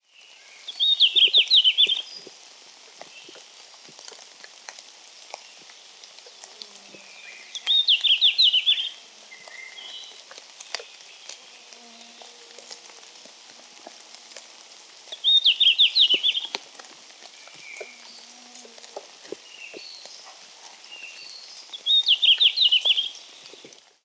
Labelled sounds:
Red-flanked Bluetail (Tarsiger cyanurus)
- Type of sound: song
- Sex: male
- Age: adult
- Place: Dorotea Municipality, Västerbottens län, Sweden
- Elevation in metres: 600
- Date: 2020-07-03 15:50
- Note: Adult male singing during moderate rainfall